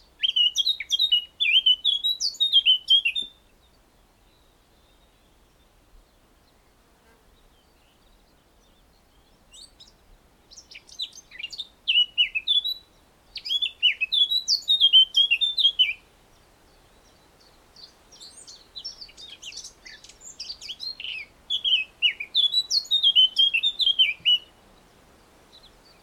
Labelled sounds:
Eurasian Blackcap (Sylvia atricapilla)
- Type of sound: song